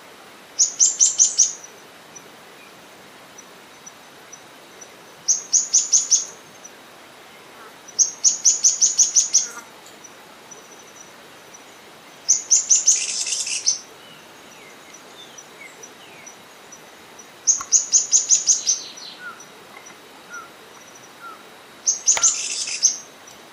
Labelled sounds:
Streaked Xenops (Xenops rutilans)
- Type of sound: song